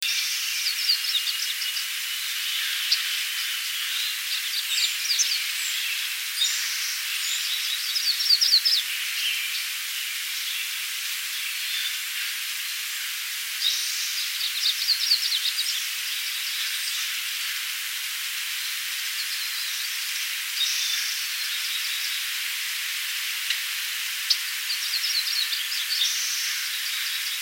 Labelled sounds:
Audubon's Warbler (Setophaga auduboni)
- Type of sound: call, song
- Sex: male
- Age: adult
- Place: 2310 North Wygant Street, North Portland, Multnomah County, Oregon, United States
- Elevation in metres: 60
- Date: 2019-04-26 09:24